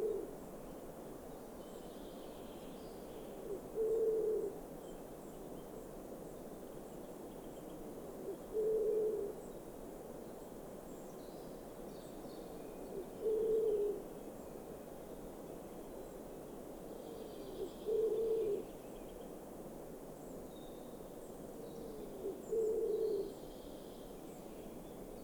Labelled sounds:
Common Wood Pigeon (Columba palumbus)
- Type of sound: song